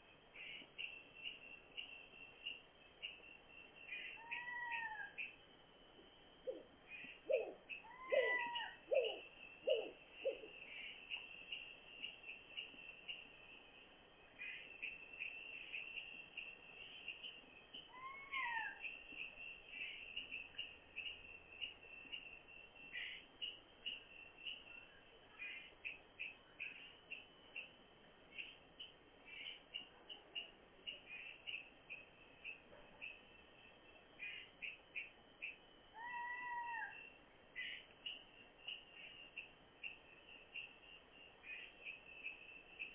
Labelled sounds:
Mottled Owl (Strix virgata)
- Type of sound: song